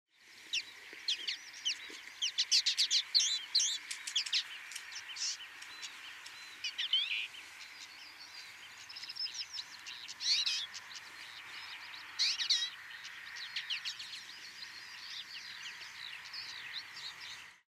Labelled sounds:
Twite (Linaria flavirostris)
- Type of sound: song
- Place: Mountains SW of Koko Nor, Qinghai, China
- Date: 2019-07-10 06:30